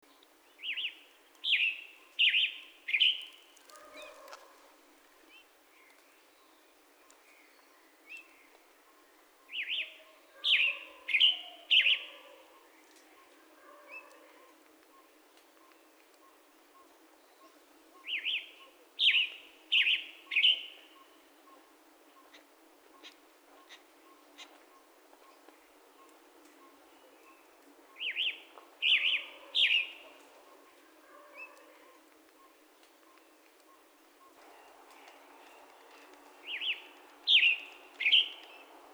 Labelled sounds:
Flame-colored Tanager (Piranga bidentata)
- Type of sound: song
- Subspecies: bidentata
- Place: Madera Canyon, Continental, AZ, United States
- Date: 2009-05-07